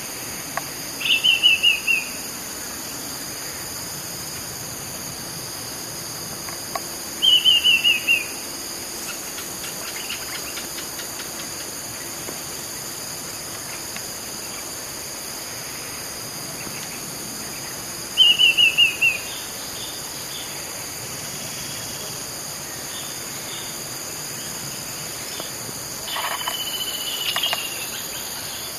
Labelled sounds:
Little Bronze Cuckoo (Chrysococcyx minutillus)
- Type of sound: song